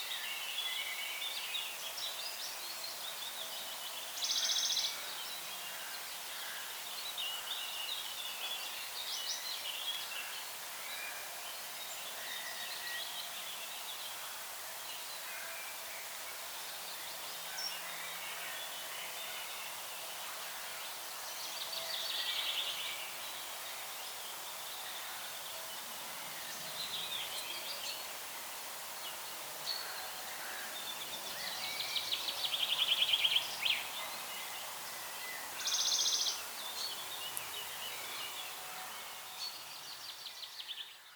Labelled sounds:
Western Bonelli's Warbler (Phylloscopus bonelli)
- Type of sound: song